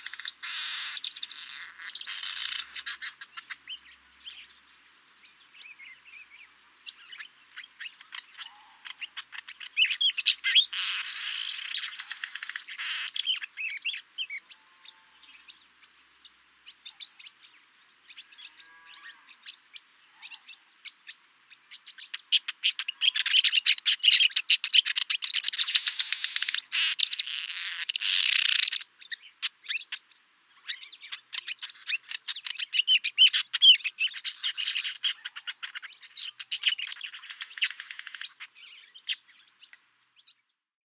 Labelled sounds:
Village Weaver (Ploceus cucullatus)
- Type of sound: song